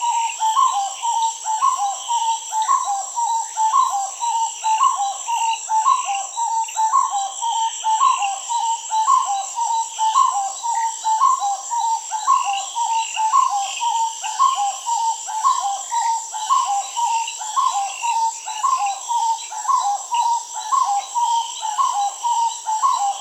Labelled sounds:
Starred Wood Quail (Odontophorus stellatus)
- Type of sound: song